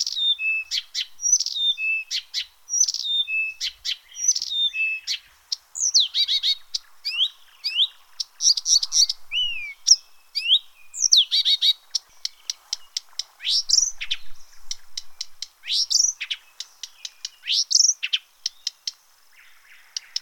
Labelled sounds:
Blyth's Reed Warbler (Acrocephalus dumetorum)